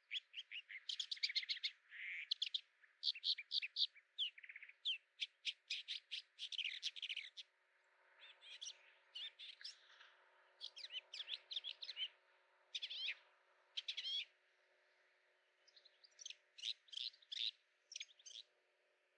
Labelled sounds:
Woodchat Shrike (Lanius senator)
- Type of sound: song